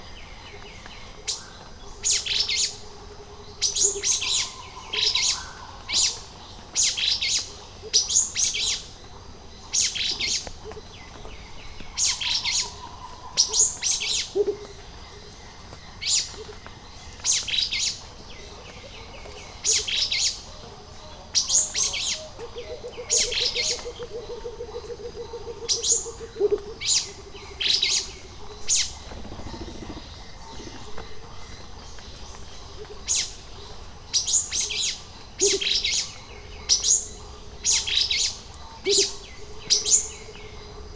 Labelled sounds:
Silver-beaked Tanager (Ramphocelus carbo)
- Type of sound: song
- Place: CICRA, Madre de Dios, PE, Peru
- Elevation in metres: 350
- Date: 2006-08-29 05:32
- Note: track T1044. Habitat: Forest edge. Weather: Clear, humid. Perch height: 2m. Distance to observer: 6m. Id-ed by: Voice+Sight. Sex of main vocalizer: ?. Number vocalizing: 1